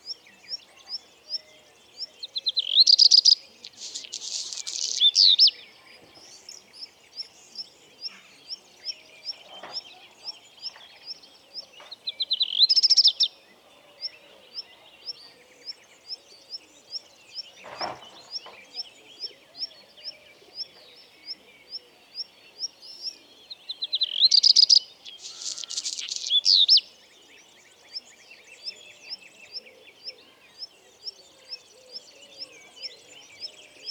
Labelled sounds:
Black Redstart (Phoenicurus ochruros)
- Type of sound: song